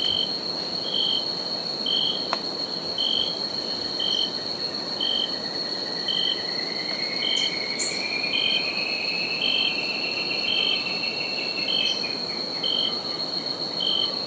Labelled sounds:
Tyrannine Woodcreeper (Dendrocincla tyrannina)